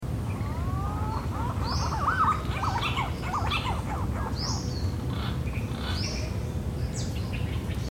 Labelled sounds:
Pink-necked Green Pigeon (Treron vernans)
- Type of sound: song
- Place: Tambon Bang Kachao, Amphoe Phra Pradaeng, Chang Wat Samut Prakan, Thailand
- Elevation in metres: 0
- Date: 2016-08-29 09:00